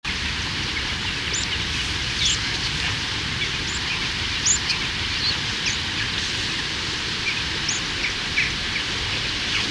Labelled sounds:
European Rock Pipit (Anthus petrosus)
- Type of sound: flight call
- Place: Horn, Nyköping Municipality, Södermanland County, Sweden
- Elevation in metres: 10
- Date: 2023-10-11 07:57